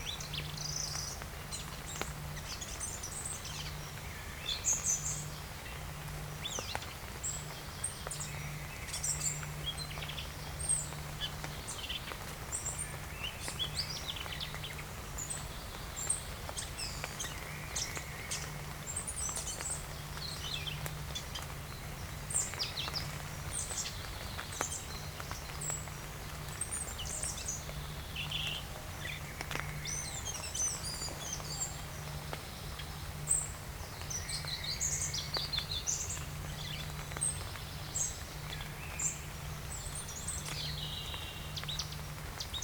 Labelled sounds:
Asian Brown Flycatcher (Muscicapa dauurica)